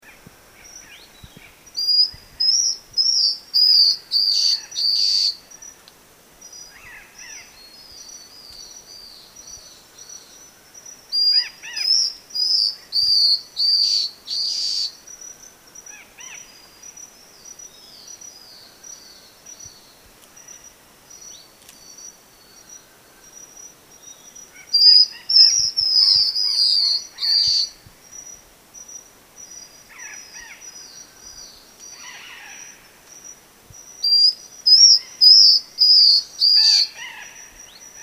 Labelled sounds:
Scaled Antbird (Drymophila squamata)
- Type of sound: song
- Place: Reserva Feliciano Miguel Abdala, Brazil
- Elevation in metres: 400
- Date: 2015-08-10 16:30